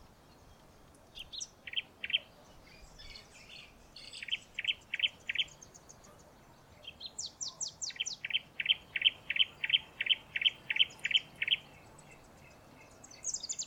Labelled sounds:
Yellow-breasted Apalis (Apalis flavida)
- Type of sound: song